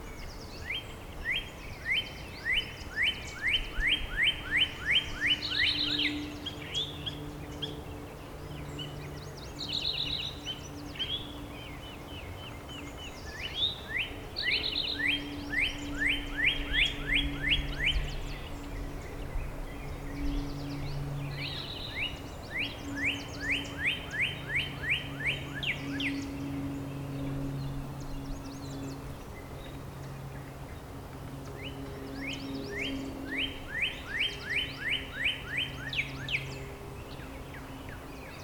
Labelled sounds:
Northern Cardinal (Cardinalis cardinalis)
- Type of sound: song